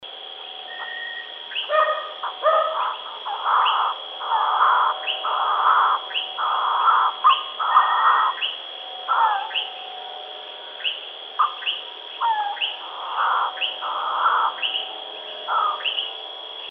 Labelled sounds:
Cebu Hawk-Owl (Ninox rumseyi)
- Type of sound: call
- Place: Nug-As Forest, Alcoy, Cebu, Central Visayas, Philippines
- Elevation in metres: 750
- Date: 2020-03-03 05:21